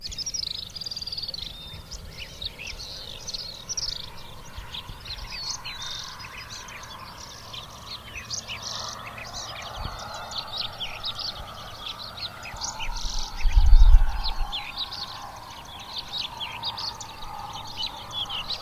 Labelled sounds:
Melodious Lark (Mirafra cheniana)
- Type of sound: song
- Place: Potchefstroom (near Stilfontein), Southern DC, North West, South Africa
- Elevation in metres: 1300
- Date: 2010-02-14 06:05